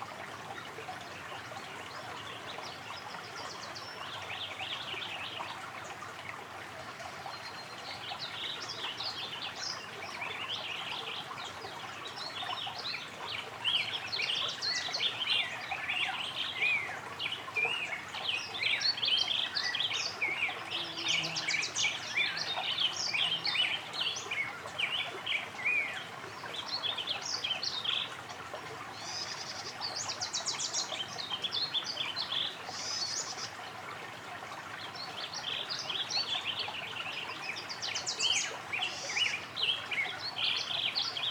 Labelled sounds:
Black-headed Grosbeak (Pheucticus melanocephalus)
- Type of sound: song